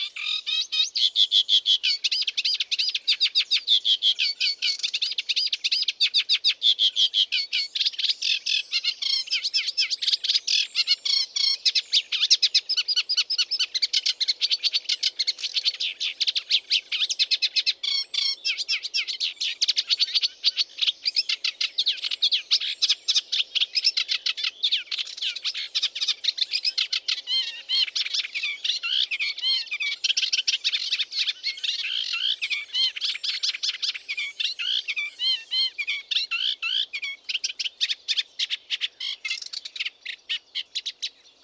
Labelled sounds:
Eurasian Reed Warbler (Acrocephalus scirpaceus)
- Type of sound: song